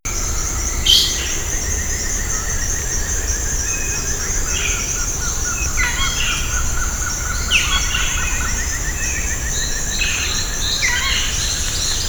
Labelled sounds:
Black-striped Woodcreeper (Xiphorhynchus lachrymosus)
- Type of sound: song
- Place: Pipeline Road, Soberania National Park, Panama
- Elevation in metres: 70
- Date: 2017-04-07 06:57